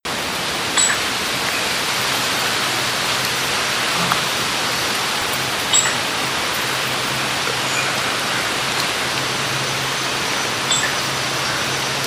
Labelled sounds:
Robust Woodpecker (Campephilus robustus)
- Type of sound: call
- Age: adult
- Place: Itatiaia National Park, Rio de Janeiro, Brazil
- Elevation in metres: 1700
- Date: 2021-09-25 10:41